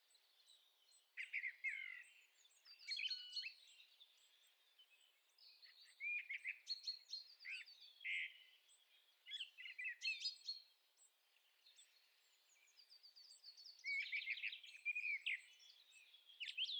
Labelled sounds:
Mistle Thrush (Turdus viscivorus)
- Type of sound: song
- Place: Hosbjor, Ringsaker, County of Hedmark, Norway
- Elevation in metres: 150
- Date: 2016-04-13 05:40